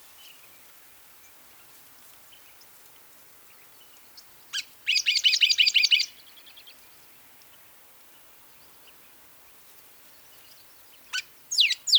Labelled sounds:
Canyon Towhee (Melozone fusca)
- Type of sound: song